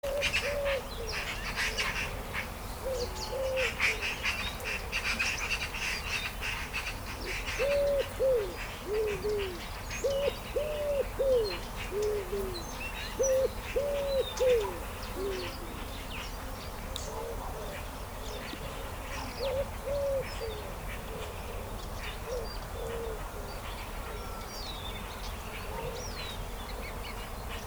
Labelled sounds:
Common Wood Pigeon (Columba palumbus)
- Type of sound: song
- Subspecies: casiotis
- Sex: male
- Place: Temirlan, Ordabasy District, South Kazakhstan, Kazakhstan
- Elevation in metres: 280
- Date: 2014-05-15 06:00